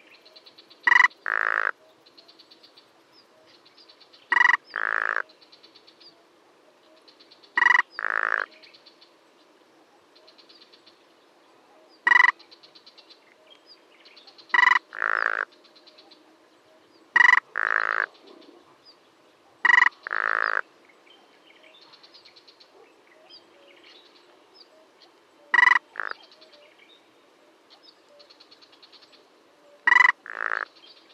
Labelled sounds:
Swinhoe's Rail (Coturnicops exquisitus)
- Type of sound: song